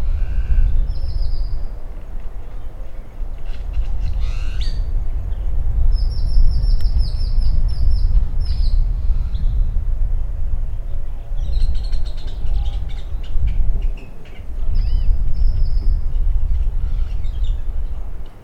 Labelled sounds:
Great-tailed Grackle (Quiscalus mexicanus)